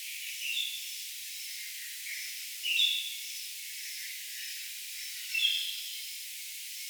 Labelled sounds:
Kenrick's Starling (Poeoptera kenricki)
- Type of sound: call
- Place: Suni camp, Chita Forest, southern Udzungwa Scarp, Tanzania
- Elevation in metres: 1502
- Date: 2019-07-10 18:18